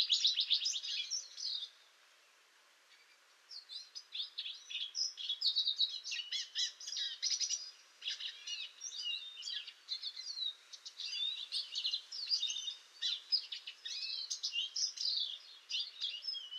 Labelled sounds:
Lesser Goldfinch (Spinus psaltria)
- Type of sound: song